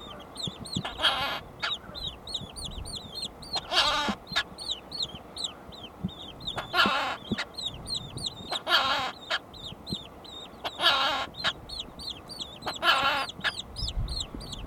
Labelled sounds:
European Storm Petrel (Hydrobates pelagicus)